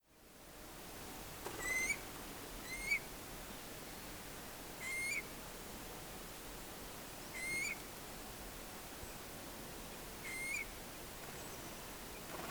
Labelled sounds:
Azores Bullfinch (Pyrrhula murina)
- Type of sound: call
- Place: S.Miguel, Açores, Portugal
- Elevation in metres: 700
- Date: 2015-07-05 15:00
- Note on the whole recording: 2 birds perched in a Cryptomeria after being flushed